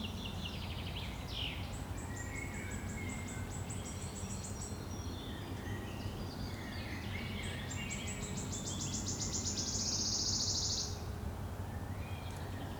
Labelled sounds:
Wood Warbler (Phylloscopus sibilatrix)
- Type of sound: song